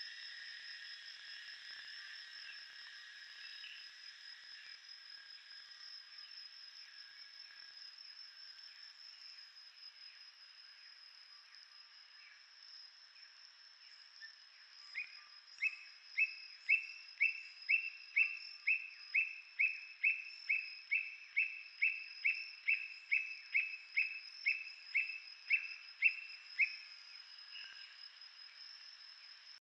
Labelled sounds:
Squirrel Cuckoo (Piaya cayana)
- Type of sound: song